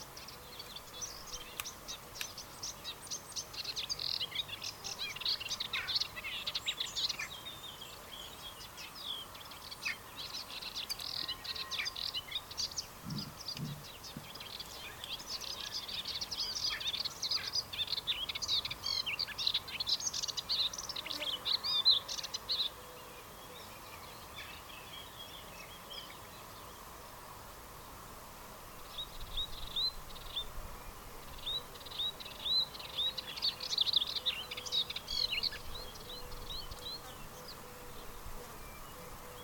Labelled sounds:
Melodious Warbler (Hippolais polyglotta)
- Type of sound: song